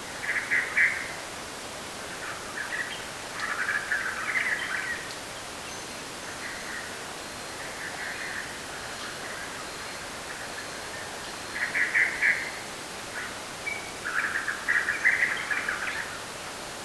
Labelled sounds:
Little Greenbul (Eurillas virens)
- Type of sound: song